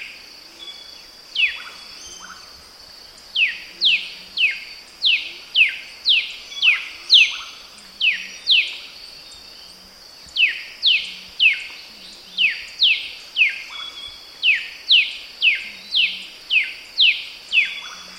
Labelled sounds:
Sulawesi Drongo (Dicrurus montanus)